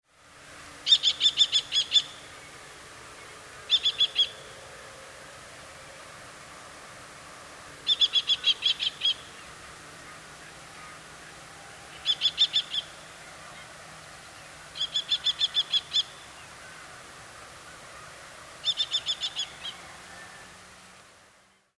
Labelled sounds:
Common Kestrel (Falco tinnunculus)
- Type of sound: call
- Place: NAM-locatie Drooggemaakte Grote Polder, Stompwijk, ZH, Netherlands
- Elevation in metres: -10
- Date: 2012-08-01 06:00
- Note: Flushed. alarm? Sex unknown. Recording distance 100-150 m. Amplified. [52.085, 4.455]